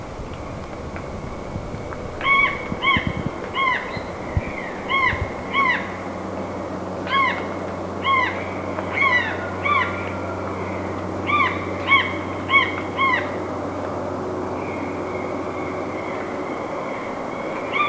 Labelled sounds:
Brown Jay (Psilorhinus morio)
- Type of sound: Dawn song?
- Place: Santuario Bosque de Niebla, Mexico
- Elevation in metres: 1400
- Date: 2016-03-27 05:25
- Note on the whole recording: Second growth cloud forest. Normalized at -3dB. Recording made with a Tascam dr 100 mk II, Sennheiser ME66/K6 Code: MICRAS2747Psilorhinus_morio